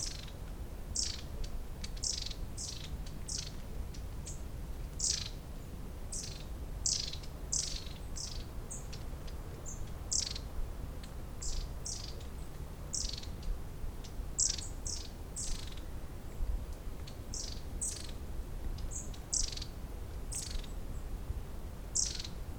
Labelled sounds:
Long-tailed Tit (Aegithalos caudatus)
- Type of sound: call